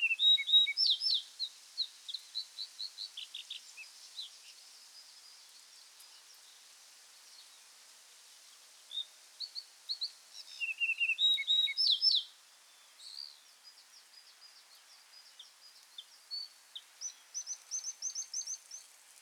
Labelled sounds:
Bluethroat (Luscinia svecica)
- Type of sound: song